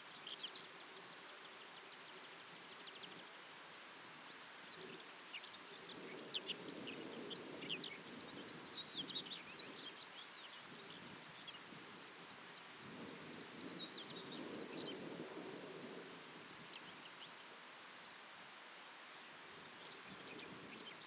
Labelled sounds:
Water Pipit (Anthus spinoletta)
- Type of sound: song